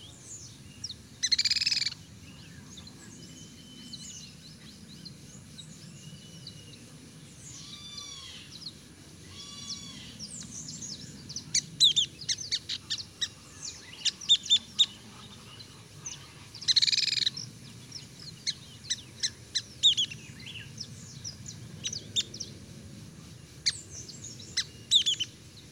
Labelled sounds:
Mouse-colored Tyrannulet (Phaeomyias murina)